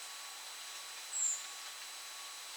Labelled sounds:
Redwing (Turdus iliacus)
- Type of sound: nocturnal flight call
- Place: Hov, Uppsala, Uppsala län, Sweden
- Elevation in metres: 30
- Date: 2021-10-05 03:00